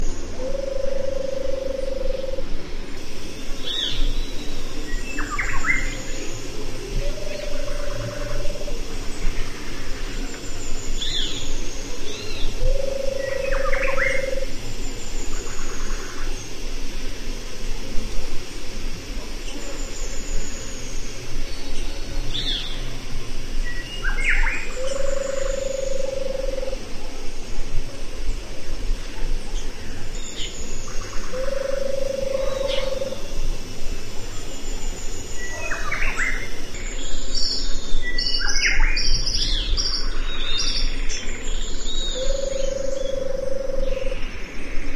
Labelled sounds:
Red-headed Barbet (Eubucco bourcierii)
- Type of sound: song
- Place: Manizales, Manizales, Caldas, Colombia
- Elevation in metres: 1900
- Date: 2016-08-17 07:00